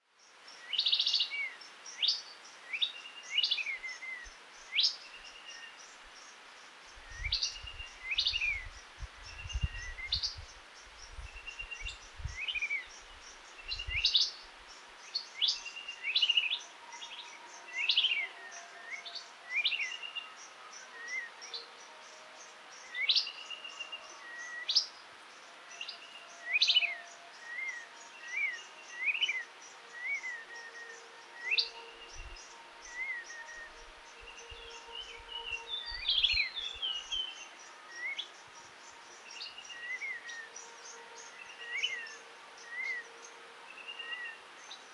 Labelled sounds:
Brown-cheeked Fulvetta (Alcippe poioicephala)
- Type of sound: call
- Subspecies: alearis
- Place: Phôngsali (track west of Phou Fa), Phongsali, Laos
- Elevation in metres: 1400
- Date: 2023-11-25 06:30
- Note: ID based on sound recording, not 100% certain